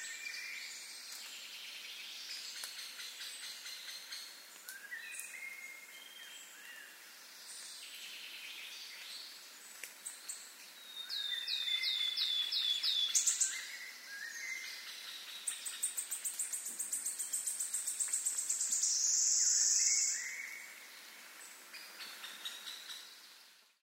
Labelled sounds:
Wood Warbler (Phylloscopus sibilatrix)
- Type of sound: song